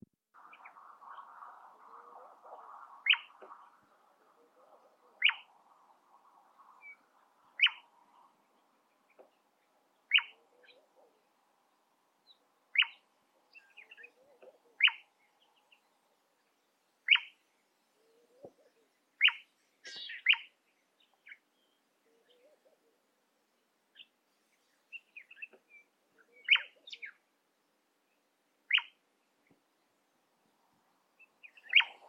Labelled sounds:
Crimson-breasted Shrike (Laniarius atrococcineus)
- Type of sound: call
- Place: Klerksdorp, Southern DC, North West, South Africa
- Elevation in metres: 1400
- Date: 2018-05-26 07:30
- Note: Noise reduced. Grassland with scattered trees and bluegums